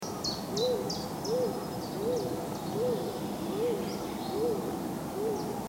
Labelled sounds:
Stock Dove (Columba oenas)
- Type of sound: song
- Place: Oude Rijs, Meijendel, Wassenaar, ZH, Netherlands
- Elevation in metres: 10
- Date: 2014-04-12 11:03